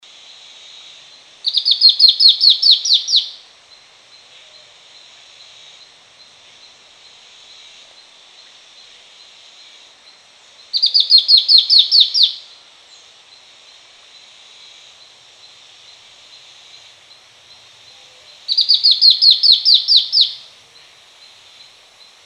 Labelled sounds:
Black-throated Antbird (Myrmophylax atrothorax)
- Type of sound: song
- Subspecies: melanura
- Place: Avispas, cerca de Villa Tunari, Chapare, Departamento de Cochabamba, Bolivia
- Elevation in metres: 380
- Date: 2000-02-19 07:15